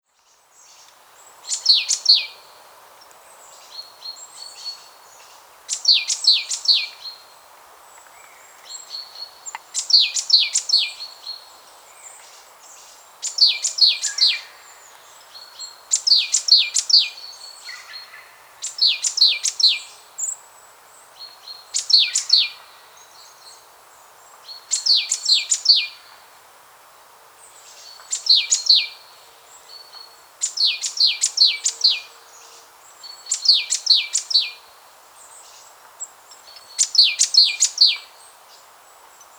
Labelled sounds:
Great Tit (Parus major)
- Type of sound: song
- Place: Naturpark Stromberg-Heuchelberg, Baden-Württemberg, Germany
- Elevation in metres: 320
- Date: 2015-01-23
- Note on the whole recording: Mixed forest, late morning